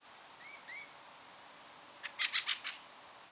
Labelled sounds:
Fieldfare (Turdus pilaris)
- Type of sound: call
- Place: Wetteraukreis (near Bad Vilbel), Darmstadt, Hessen, Germany
- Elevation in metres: 110
- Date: 2020-09-15 05:30